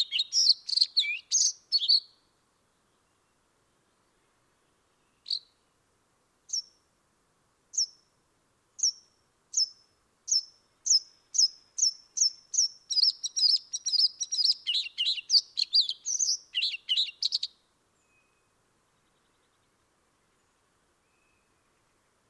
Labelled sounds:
Bluethroat (Luscinia svecica)
- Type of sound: song